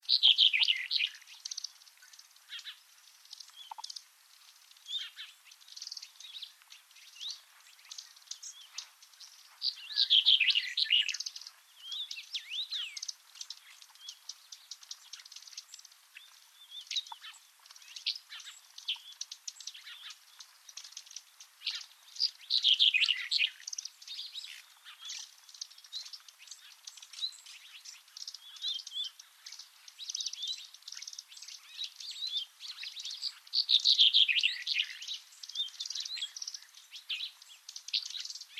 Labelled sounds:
Red-headed Bunting (Emberiza bruniceps)
- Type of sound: call, song
- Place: Shahrud, Semnan Province, Iran
- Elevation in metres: 1400
- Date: 2019-04-28 08:00